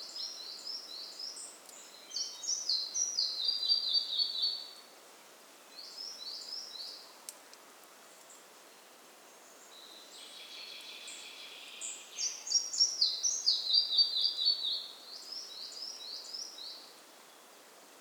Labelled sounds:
Red-breasted Flycatcher (Ficedula parva)
- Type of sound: song